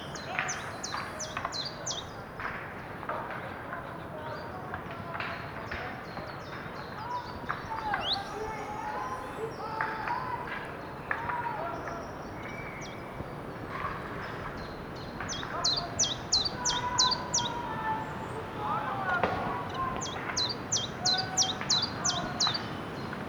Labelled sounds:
Common Chiffchaff (Phylloscopus collybita)
- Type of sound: call, song
- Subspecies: collybita
- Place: Groningen, Groningen, Groningen, Netherlands
- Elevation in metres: 0
- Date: 2022-04-10 11:00